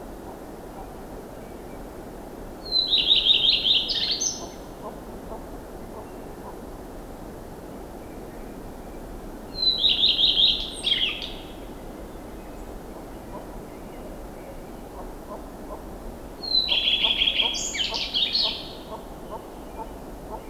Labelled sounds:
Common Redstart (Phoenicurus phoenicurus)
- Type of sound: song